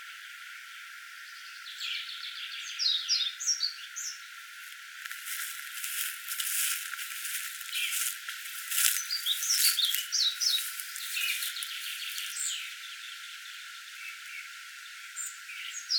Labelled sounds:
European Pied Flycatcher (Ficedula hypoleuca)
- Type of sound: song